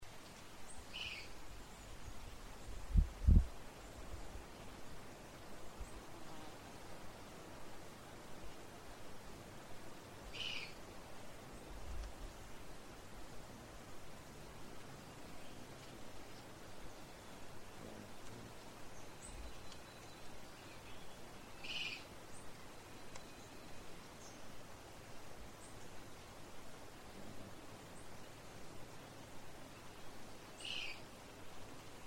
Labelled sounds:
Cinnamon-breasted Tody-Tyrant (Hemitriccus cinnamomeipectus)
- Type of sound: call, song
- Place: below Abra Patricia, Peru
- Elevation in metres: 1840
- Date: 2006-06-05 09:00